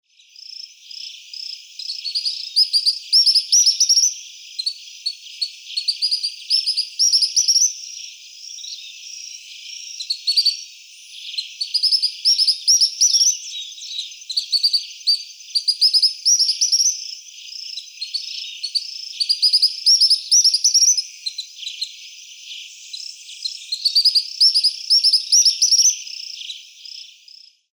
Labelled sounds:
Tropical Kingbird (Tyrannus melancholicus)
- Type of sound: dawn song
- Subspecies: melancholicus
- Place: Esmeraldas: Borbón, Río Cayapas, Ecuador
- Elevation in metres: 10